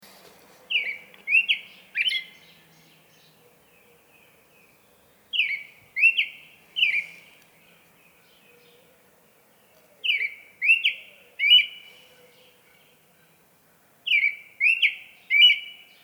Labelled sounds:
American Robin (Turdus migratorius)
- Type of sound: song
- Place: Beaver Brook Great Meadow, Hollis, Hillsborough County, New Hampshire, United States
- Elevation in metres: 60
- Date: 2020-04-28 09:00